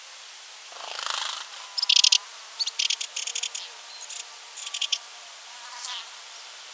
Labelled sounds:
Spectacled Warbler (Curruca conspicillata)
- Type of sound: alarm call, call, flight call
- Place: Tudela (near Ablitas), Navarra, Navarra, Spain
- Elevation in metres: 380
- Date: 2018-07-03 07:00